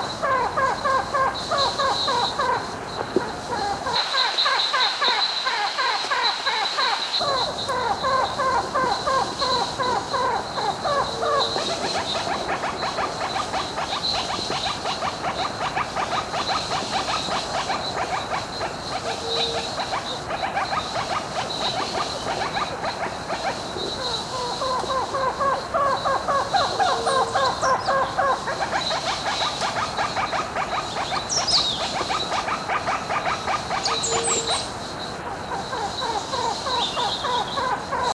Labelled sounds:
Rufous-headed Chachalaca (Ortalis erythroptera)
- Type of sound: song
- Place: Celica Mountains, near Celica, Ecuador
- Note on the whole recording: Previously published on AVoCet as AV10240. Certainty: 100%. ID determined by: not specifically indicated; recordist normally sees birds recorded and indicates if any question; matches XC cuts. GPS: Google Earth